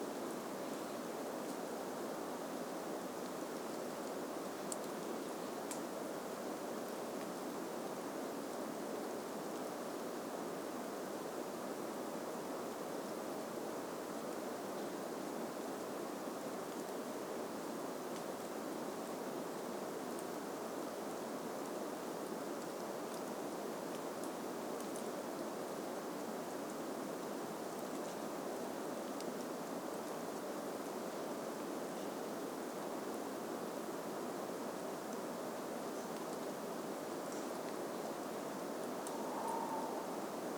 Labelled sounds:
Tawny Owl (Strix aluco)
- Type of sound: song